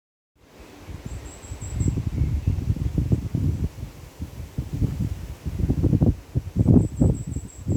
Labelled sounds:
Goldcrest (Regulus regulus)
- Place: Great Britain (near Cambridge), Cambridgeshire, England, United Kingdom
- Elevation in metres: 20
- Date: 2020-05-24 10:30